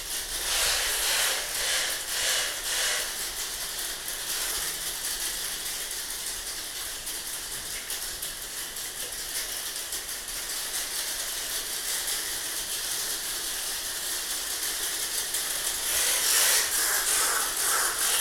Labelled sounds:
Oilbird (Steatornis caripensis)
- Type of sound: call, alarm call
- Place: Cueva Del Condor, Doradal, Antioquia, Colombia
- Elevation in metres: 600
- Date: 2012-09-07 07:45
- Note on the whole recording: Very complete range of vocalizations. Amazing